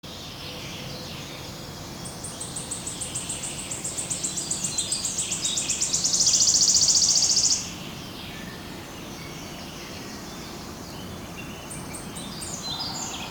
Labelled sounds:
Wood Warbler (Phylloscopus sibilatrix)
- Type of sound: song
- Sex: male
- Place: Cheboksary, gorod Cheboksary, Chuvashskaya Respublika, Russian Federation
- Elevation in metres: 70
- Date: 2014-05-24 09:00